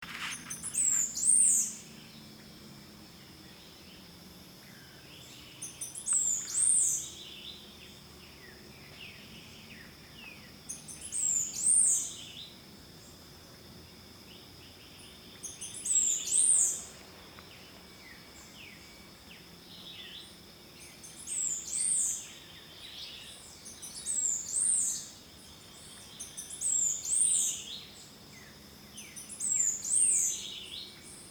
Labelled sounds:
Black-headed Brushfinch (Arremon atricapillus)
- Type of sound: song
- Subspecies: atricapillus
- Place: Albán, Cundinamarca, Colombia
- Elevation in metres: 1600
- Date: 2013-03-05 06:00